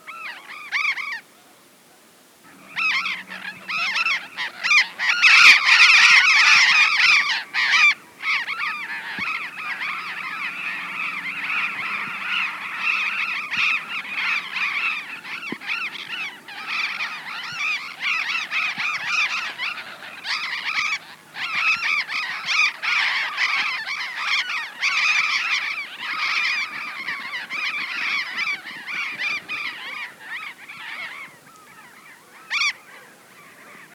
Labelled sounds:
Burrowing Parrot (Cyanoliseus patagonus)
- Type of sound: flight call